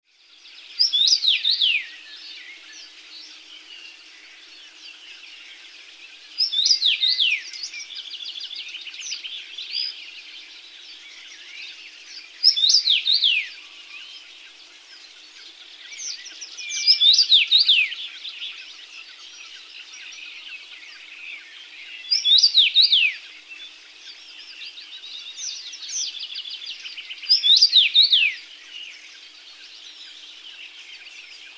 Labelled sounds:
Common Rosefinch (Carpodacus erythrinus)
- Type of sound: song
- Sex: male
- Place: Hornborgasjön, Västra Götalands län, Sweden
- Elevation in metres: 120
- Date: 1967-05-31 00:00